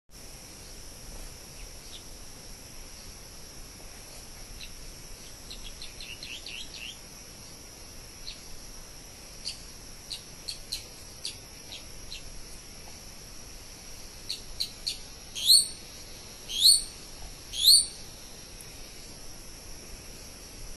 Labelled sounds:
Yellow-olive Flatbill (Tolmomyias sulphurescens)
- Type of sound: song
- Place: Alrededores Paso Centurión, Cerro Largo, Uruguay
- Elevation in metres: 70
- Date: 2015-02-20 12:00